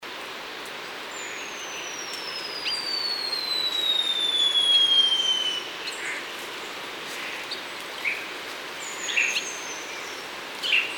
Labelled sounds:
Sharpbill (Oxyruncus cristatus)
- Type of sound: song
- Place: Rio de Janeiro; Serra do Orgaos NP, Brazil
- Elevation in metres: 1000
- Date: 2008-11-12 06:58